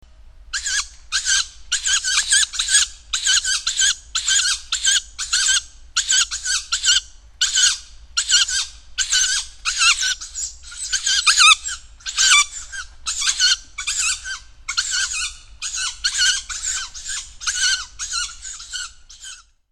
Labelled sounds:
Tawny Owl (Strix aluco)
- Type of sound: begging call
- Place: Hirvensalmi, Finland
- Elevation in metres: 100
- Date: 1989-05-26